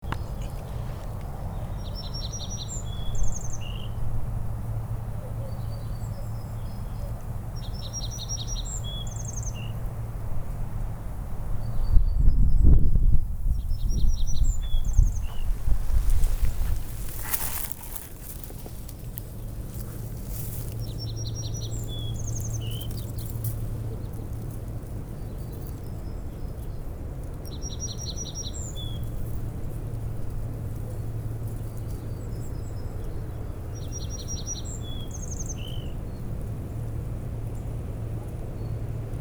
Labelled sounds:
Little Bunting (Emberiza pusilla)
- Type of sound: song
- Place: Noyabrsk, Gorod Noyabr'sk, Yamalo-Nenetskiy, Russian Federation
- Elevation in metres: 90
- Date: 2018-05-31 09:30